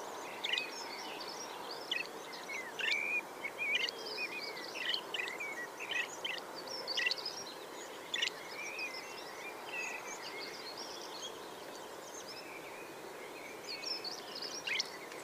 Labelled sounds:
Great Grey Shrike (Lanius excubitor)
- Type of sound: song